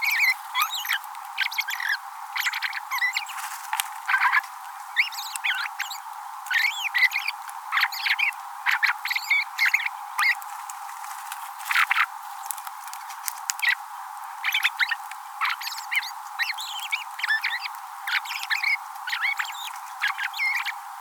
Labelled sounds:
Fieldfare (Turdus pilaris)